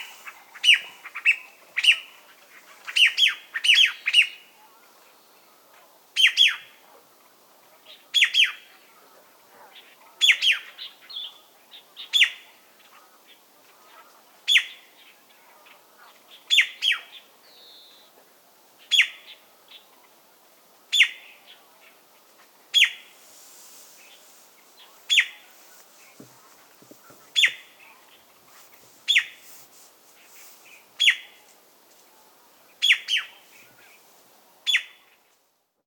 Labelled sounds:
Masked Laughingthrush (Pterorhinus perspicillatus)
- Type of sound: call